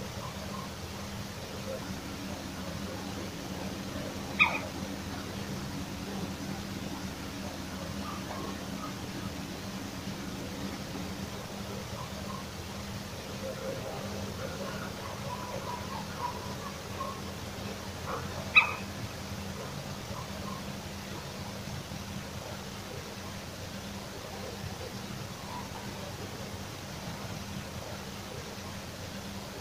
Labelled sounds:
Little Owl (Athene noctua)
- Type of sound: call